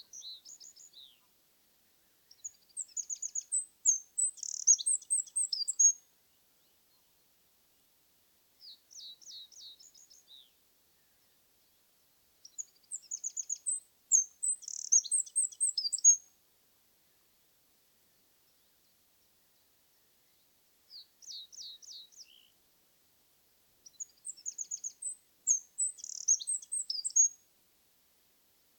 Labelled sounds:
Eurasian Wren (Troglodytes troglodytes)
- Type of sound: subsong